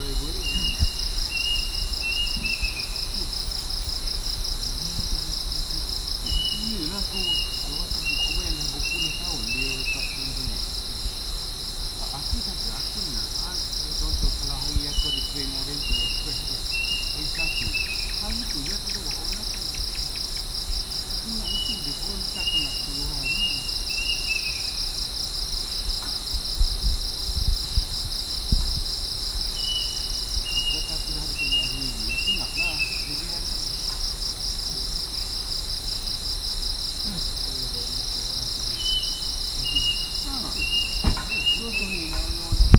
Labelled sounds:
Plaintive Cuckoo (Cacomantis merulinus)
- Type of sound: call, song
- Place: Taman Negara, Sungai Relau, Merapoh, Pahang, Malaysia
- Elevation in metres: 180
- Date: 2024-04-05 19:46